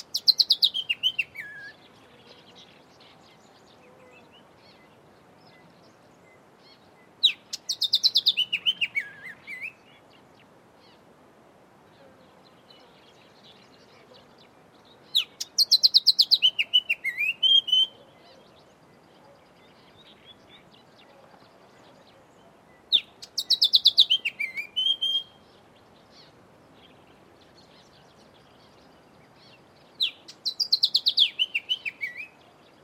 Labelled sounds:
Chestnut-vented Warbler (Curruca subcoerulea)
- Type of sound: song